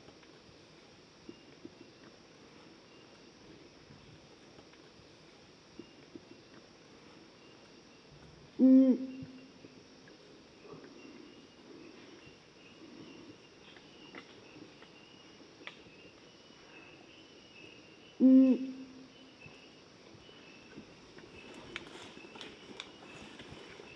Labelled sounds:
Vermiculated Fishing Owl (Scotopelia bouvieri)